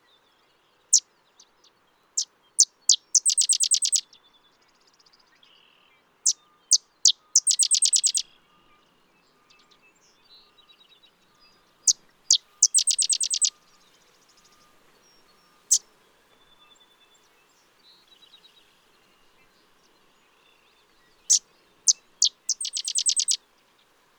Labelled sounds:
Sedge Wren (Cistothorus stellaris)